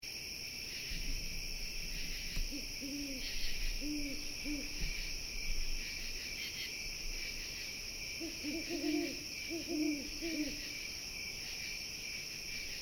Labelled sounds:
Great Horned Owl (Bubo virginianus)
- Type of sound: call
- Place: Lincoln, Middlesex County, Massachusetts, United States
- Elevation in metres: 80
- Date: 2015-09-18 21:00
- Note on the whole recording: Two GHOW, likely male and female, in very close proximity calling from top of deciduous forest canopy. At first hearing, a single bird (male) called for several minutes, after which I played some brief audio. This, to my surprise, initiated territorial duetting and a squawk